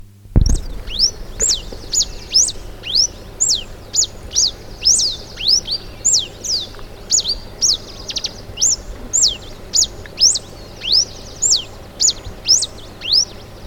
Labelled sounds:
Ringed Warbling Finch (Microspingus torquatus)
- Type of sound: on old road to Cochabamba, beyond Siberia ? song
- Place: Bolivia KM marker, Bolivia
- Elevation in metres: 183
- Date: 2003-02-22 05:55